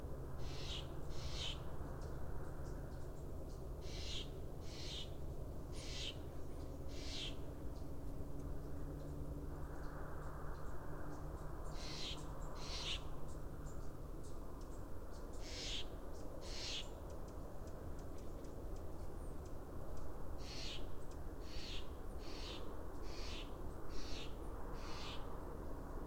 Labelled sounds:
Steller's Jay (Cyanocitta stelleri)
- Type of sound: call
- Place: Mexico, Distrito Federal, LA Cima
- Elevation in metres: 3300
- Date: 2014-01-30 09:30